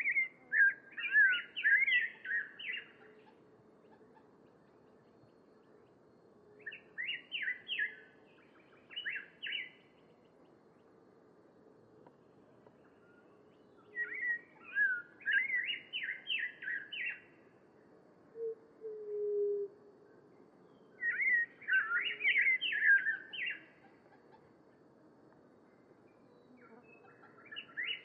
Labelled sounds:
White-tipped Dove (Leptotila verreauxi)
- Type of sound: song